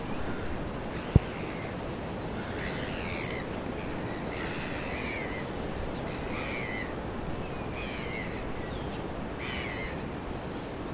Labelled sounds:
Black-headed Gull (Chroicocephalus ridibundus)
- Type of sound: call
- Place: Baix Camp (near Cambrils), Tarragona, Catalunya, Spain
- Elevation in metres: 0
- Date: 2021-01-09 09:00